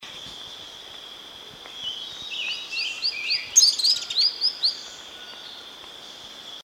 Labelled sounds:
Asian Emerald Cuckoo (Chrysococcyx maculatus)
- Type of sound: call
- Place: Near Nabang, China
- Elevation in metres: 1300
- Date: 2008-05-27 08:35
- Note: A short high-pitched descending chatter at 3.5 sec. on top of the Scarlet Minivet and Silver-eared Mesia. Given by a male perched in a treetop near another male. (Plotted location on the map is not exact.)